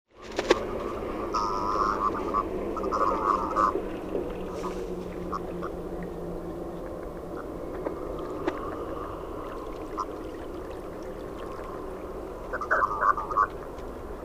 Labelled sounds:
Common Merganser (Mergus merganser)
- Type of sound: call, courtship
- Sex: female, male
- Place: Upper Hanover (near Pennsburg), Montgomery, Pennsylvania, United States
- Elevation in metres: 90
- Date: 2014-03-27 07:12